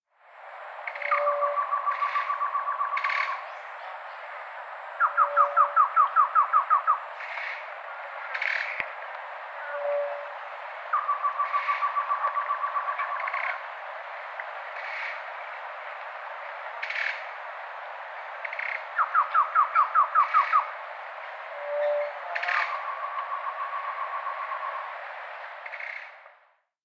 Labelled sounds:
Cocha Antshrike (Thamnophilus praecox)
- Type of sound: song
- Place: La Selva lodge, Napo, Ecuador
- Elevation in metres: 200
- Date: 1992-12-23
- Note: ID certainty 100%. (Archiv. tape 22 side B track 24 seq. B)